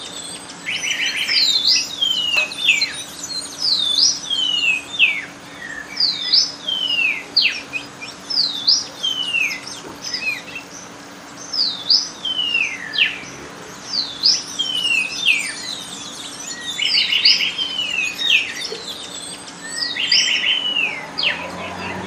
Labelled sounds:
Coraya Wren (Pheugopedius coraya)
- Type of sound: song
- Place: Manaus, Amazonas, Brazil
- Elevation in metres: 110
- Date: 2019-08-04 16:25